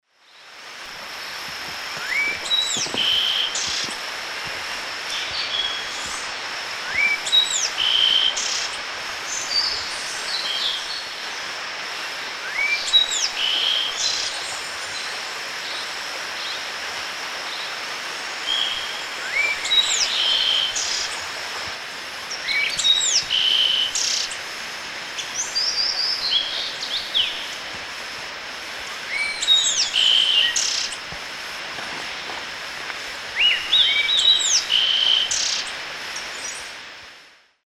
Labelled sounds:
Bronze-green Euphonia (Euphonia mesochrysa)
- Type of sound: song
- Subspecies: mesochrysa
- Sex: male
- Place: Napo: 3 km NW Guagua Sumaco, Ecuador
- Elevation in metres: 1260
- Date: 1997-04-15